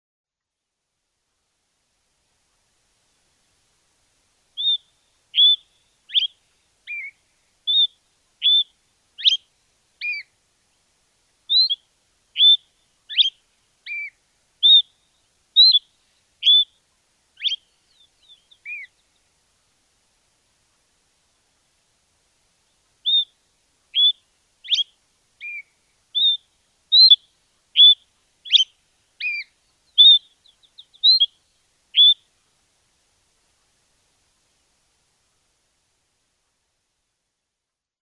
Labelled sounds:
Yellow-bridled Finch (Melanodera xanthogramma)
- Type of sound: de Mayo (La Seccion), El Calafate, Santa Cruz ? song
- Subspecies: barrosi
- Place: Estancia, Argentina
- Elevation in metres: 25
- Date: 2008-12-19